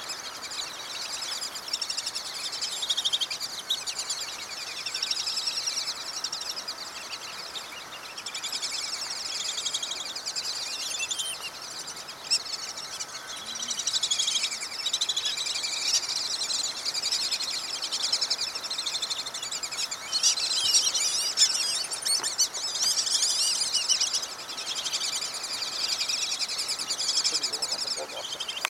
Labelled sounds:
Black-bellied Whistling Duck (Dendrocygna autumnalis)
- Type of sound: call